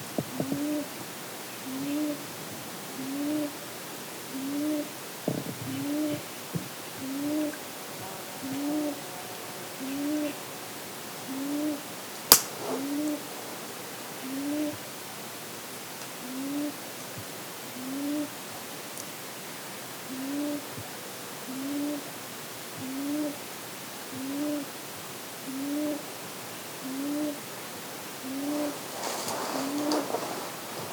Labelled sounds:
Lemon Dove (Columba larvata)
- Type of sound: call
- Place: Dibililo camp, daily trips from camp, Mafwemiro forest, Mpwapwa, Dodoma Region, Tanzania
- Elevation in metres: 2065
- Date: 2019-06-08 14:31